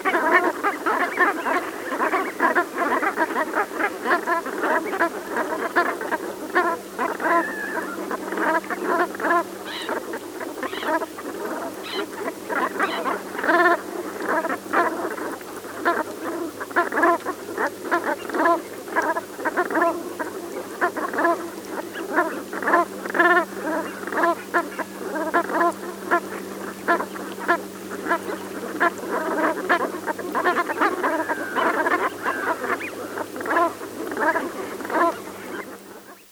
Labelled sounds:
Brant Goose (Branta bernicla)
- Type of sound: call